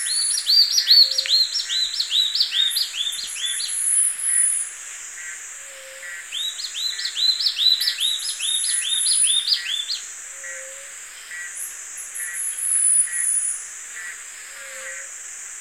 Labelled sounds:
Spot-backed Antbird (Hylophylax naevius)
- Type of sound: song